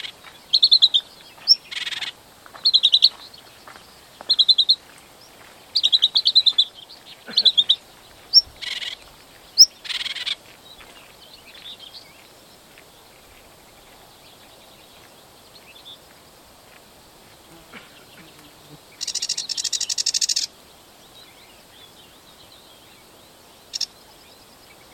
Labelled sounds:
Sedge Warbler (Acrocephalus schoenobaenus)
- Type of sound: song